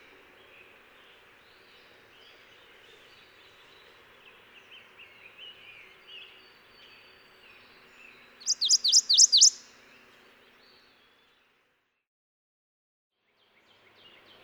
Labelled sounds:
Prothonotary Warbler (Protonotaria citrea)
- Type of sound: song